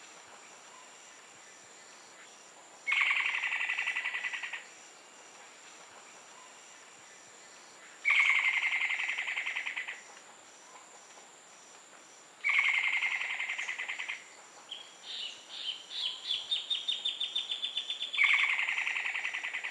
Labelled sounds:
Goeldi's Antbird (Percnostola goeldii)
- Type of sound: alarm call